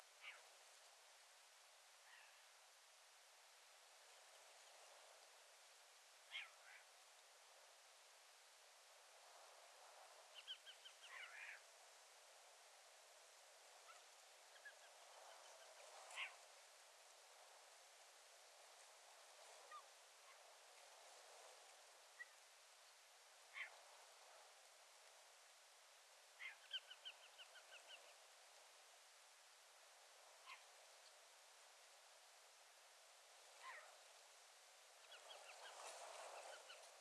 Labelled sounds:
Short-eared Owl (Asio flammeus)
- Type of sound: call
- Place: Whitehorse, Yukon, Canada
- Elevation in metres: 1600
- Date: 2021-07-13 07:45